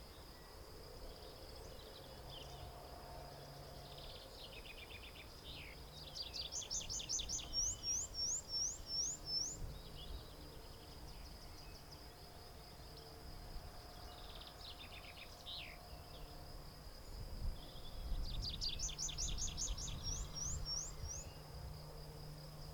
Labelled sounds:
Tree Pipit (Anthus trivialis)
- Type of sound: song